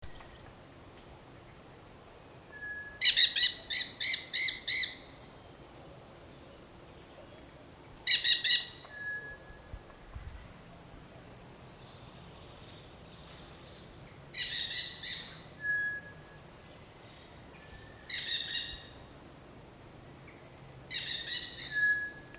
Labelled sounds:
Cinereous Tinamou (Crypturellus cinereus)
- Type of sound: song
- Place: Rio Branco, Rio Branco, Acre, Brazil
- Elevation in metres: 160
- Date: 2014-05-19 16:58